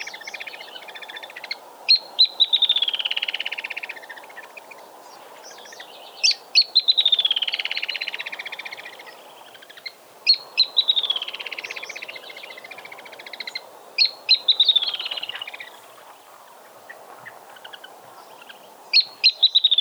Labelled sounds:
Creamy-crested Spinetail (Cranioleuca albicapilla)
- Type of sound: song